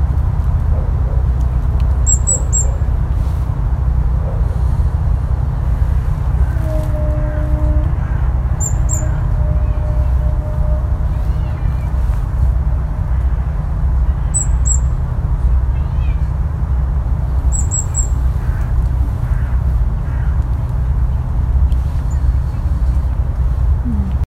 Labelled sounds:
Common Firecrest (Regulus ignicapilla)
- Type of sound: call